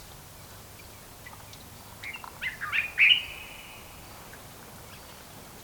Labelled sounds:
White-spectacled Bulbul (Pycnonotus xanthopygos)
- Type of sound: song
- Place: Dead Sea Region, Be'er Sheva, South District, Israel
- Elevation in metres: -270
- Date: 2016-04-10 08:00